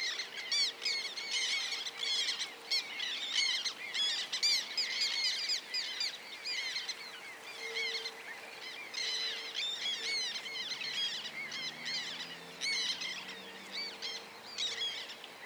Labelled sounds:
Black Tern (Chlidonias niger)